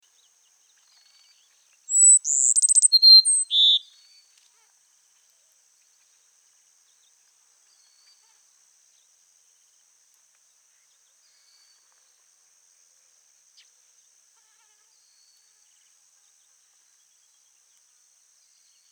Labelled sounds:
Cassin's Sparrow (Peucaea cassinii)
- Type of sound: song
- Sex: male
- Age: adult
- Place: San Simon Cienega, Cochise County, Arizona, United States
- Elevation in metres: 1100
- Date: 2022-08-10 07:41
- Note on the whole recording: every song is a flight song in an inverted "V" to a different perch, eventually repeating some of its perches